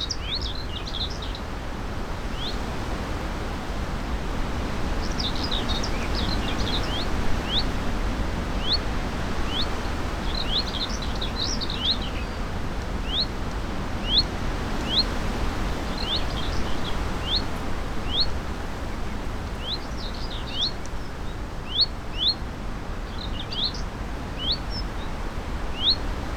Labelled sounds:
Common Chiffchaff (Phylloscopus collybita)